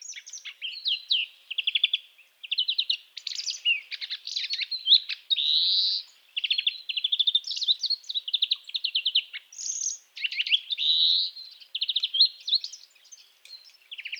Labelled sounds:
European Greenfinch (Chloris chloris)
- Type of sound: song